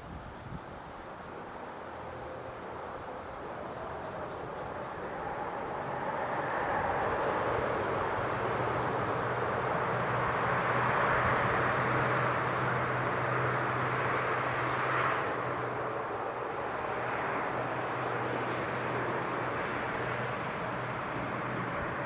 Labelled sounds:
Tit-like Dacnis (Xenodacnis parina)